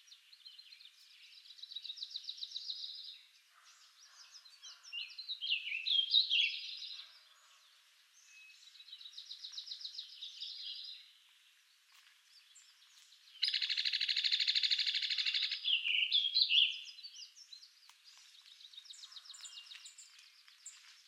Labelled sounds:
Warbling Vireo (Vireo gilvus)
- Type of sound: song